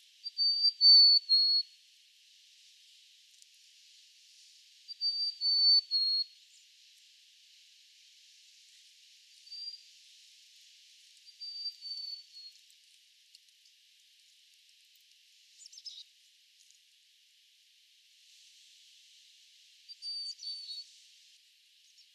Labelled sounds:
Mountain Chickadee (Poecile gambeli)